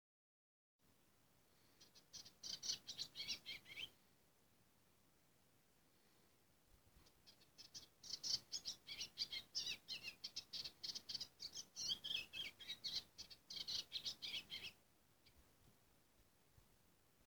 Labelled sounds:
Eastern Olivaceous Warbler (Iduna pallida)
- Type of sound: song
- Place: Armou, Paphos, Cyprus
- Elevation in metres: 390
- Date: 2015-05-22 10:00
- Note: Singing insistently in an almond tree about 3 metres away